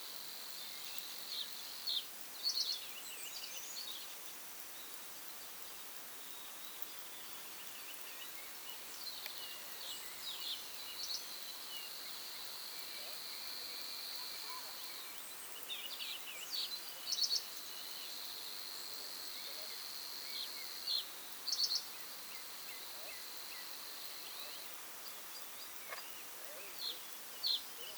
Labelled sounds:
Savi's Warbler (Locustella luscinioides)